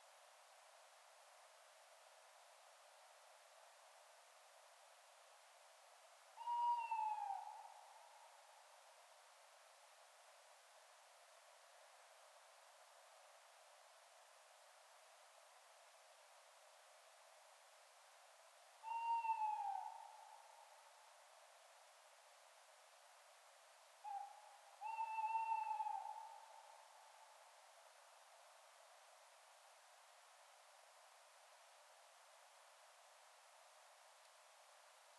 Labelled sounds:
Tawny Owl (Strix aluco)
- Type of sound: song